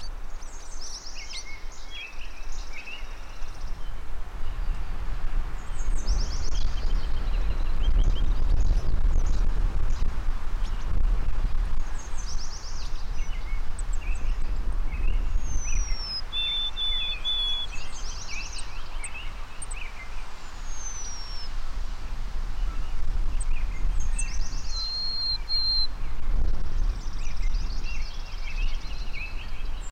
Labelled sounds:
Harris's Sparrow (Zonotrichia querula)